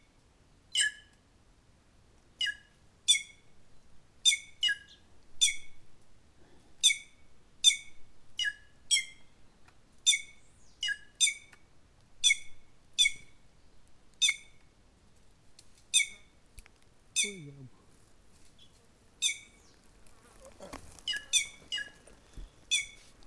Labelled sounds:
White-naped Jay (Cyanocorax cyanopogon)
- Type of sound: song